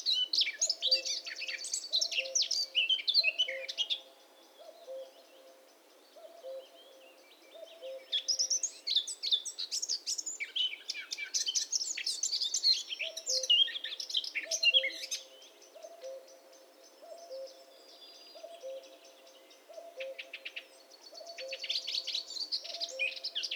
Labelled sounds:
Eurasian Blackcap (Sylvia atricapilla)
- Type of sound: song